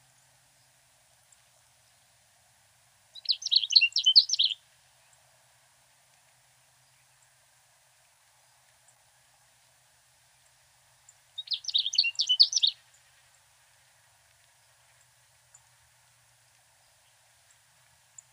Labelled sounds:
Bell's Sparrow (Artemisiospiza belli)
- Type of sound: song